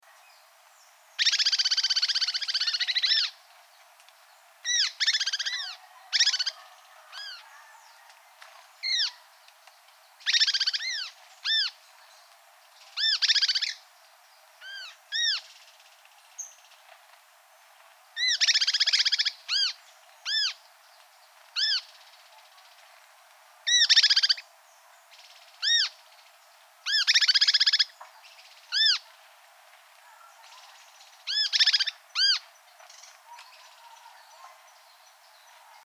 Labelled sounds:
Silvery-flanked Antwren (Myrmotherula luctuosa)
- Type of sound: alarm call, call
- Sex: female, male
- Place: Reserva Ecológica dos Petroleiros, Tinguá, Nova Iguaçu, RJ, Brazil
- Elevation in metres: 120
- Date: 2016-05-17 12:30
- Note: A couple foraging with a small mixed flock. Alarm call (male) and call (female). Spontaneous. Trilha das Ruinas. Reserva Ecologica dos Petroleiros